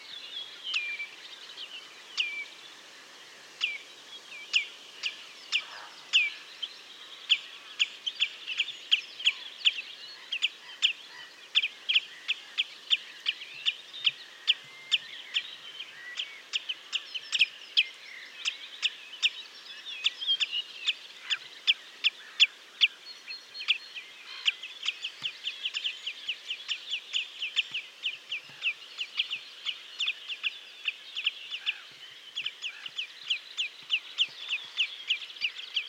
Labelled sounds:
Common Redshank (Tringa totanus)
- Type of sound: alarm call, call
- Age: adult
- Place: Aldernäset, Sundsvall, Västernorrlands län, Sweden
- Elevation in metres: 0
- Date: 2021-06-19 05:00
- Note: slight high-pass filter